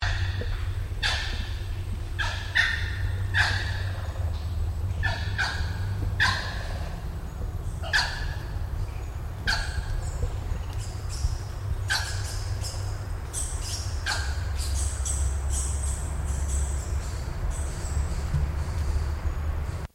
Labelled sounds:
Blue-winged Kookaburra (Dacelo leachii)
- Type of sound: call
- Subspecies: intermedia
- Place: Amamapare, Freeport, Papua, Indonesia
- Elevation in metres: 10
- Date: 1997-02-14 07:30